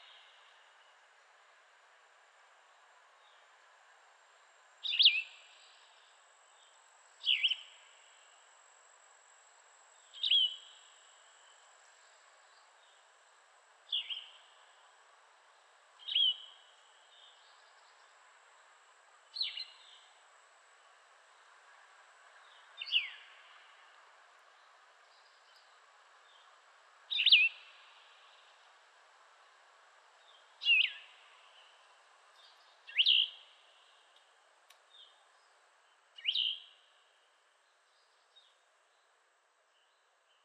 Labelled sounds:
Plumbeous Vireo (Vireo plumbeus)
- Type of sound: song